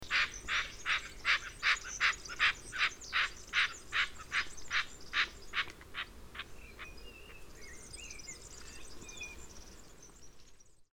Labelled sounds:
Red-legged Partridge (Alectoris rufa)
- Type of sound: call
- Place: Capraia (near Porto), Provincia di Livorno, Toscana, Italy
- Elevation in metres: 280
- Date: 2015-05-29 07:00